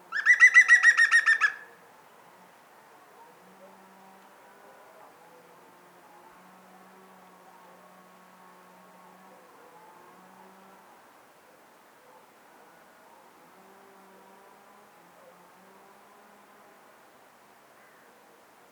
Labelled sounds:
European Green Woodpecker (Picus viridis)
- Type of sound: song